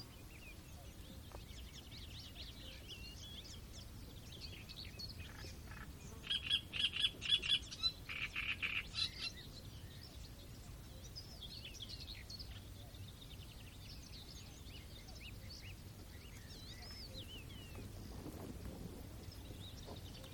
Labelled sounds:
Great Reed Warbler (Acrocephalus arundinaceus)
- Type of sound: song